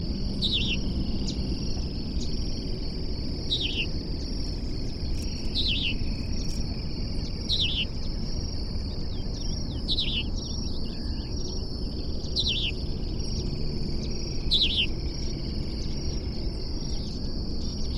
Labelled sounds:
Grey-crowned Yellowthroat (Geothlypis poliocephala)
- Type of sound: call
- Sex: male
- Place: Minatitlan, refineria de SAnta Alejandrina, Veracruz, Mexico
- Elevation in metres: 40
- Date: 2016-02-26 08:00
- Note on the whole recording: wiltronics